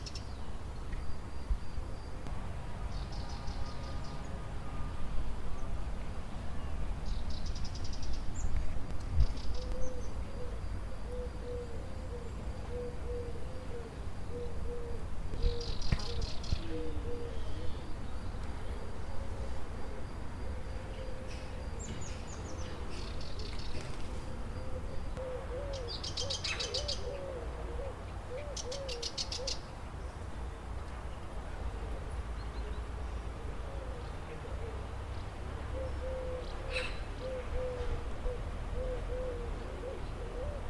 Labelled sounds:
Sardinian Warbler (Curruca melanocephala)